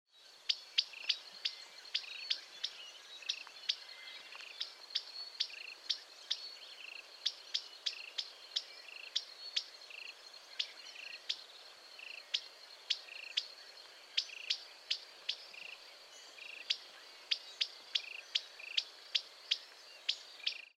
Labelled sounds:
African Firefinch (Lagonosticta rubricata)